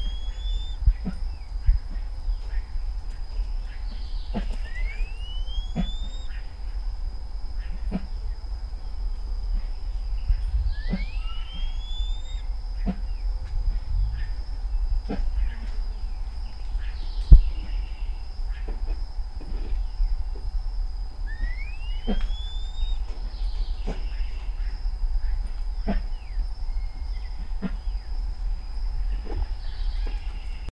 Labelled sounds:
Black-fronted Piping Guan (Pipile jacutinga)
- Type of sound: call